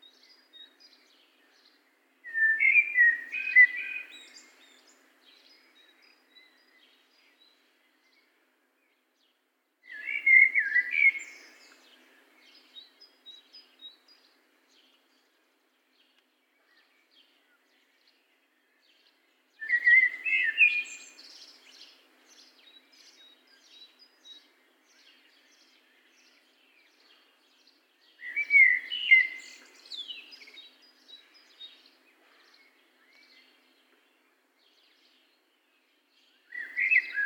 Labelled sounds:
Common Blackbird (Turdus merula)